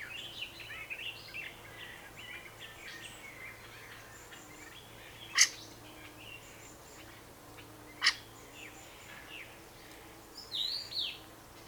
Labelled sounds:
Fieldfare (Turdus pilaris)
- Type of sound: call